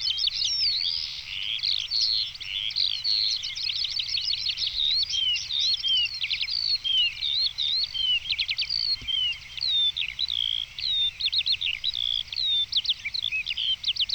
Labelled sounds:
Eurasian Skylark (Alauda arvensis)
- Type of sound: song